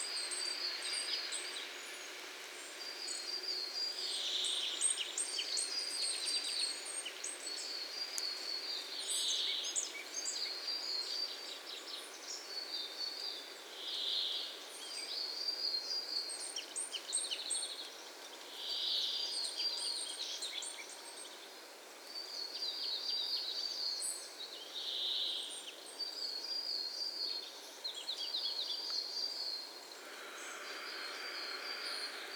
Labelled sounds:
Dark-sided Flycatcher (Muscicapa sibirica)